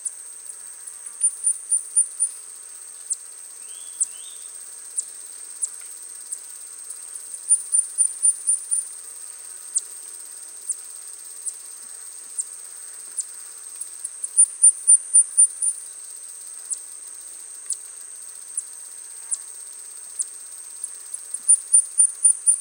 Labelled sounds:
Dotted Tanager (Ixothraupis varia)
- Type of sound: song